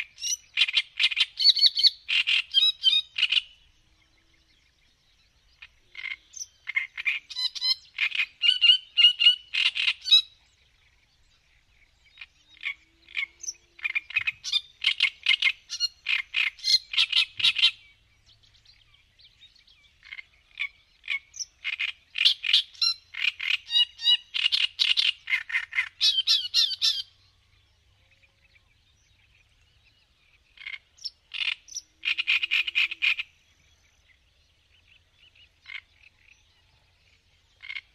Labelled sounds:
Great Reed Warbler (Acrocephalus arundinaceus)
- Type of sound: song